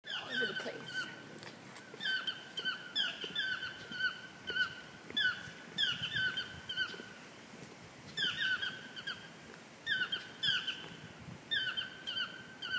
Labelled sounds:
Yellow-throated Toucan (Ramphastos ambiguus)
- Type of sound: song
- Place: La Selva Biological Station, Costa Rica
- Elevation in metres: 60
- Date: 2017-01-16 08:00